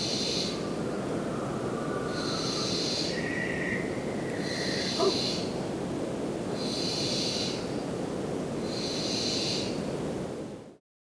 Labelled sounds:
Western Barn Owl (Tyto alba)